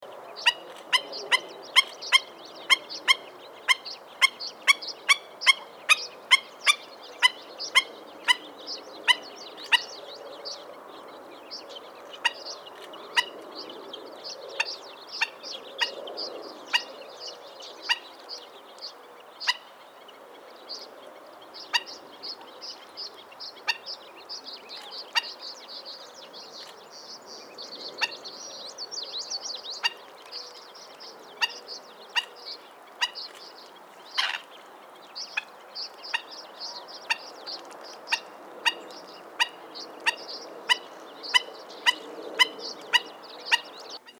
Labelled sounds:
Black-necked Stilt (Himantopus mexicanus)
- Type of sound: call
- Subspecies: mexicanus
- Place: Upper Newport Bay Nature Preserve, Orange County, California, United States
- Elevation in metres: 0
- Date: 2015-05-17 07:40